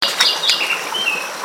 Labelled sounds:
Bay Wren (Cantorchilus nigricapillus)
- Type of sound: song
- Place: Amalfi, Antioquia, Colombia
- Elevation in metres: 1500
- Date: 2016-03-12 07:30
- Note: Not seen but probably same individual as XC351673, due recording distance between localtions were less 50 meters. Also in riparian vegetation in premontane forest. Recording distance was probably 10 meters. The cut was amplified ( 4 db)